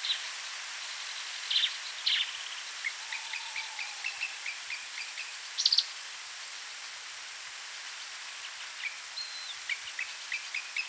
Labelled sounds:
Marsh Warbler (Acrocephalus palustris)
- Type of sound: song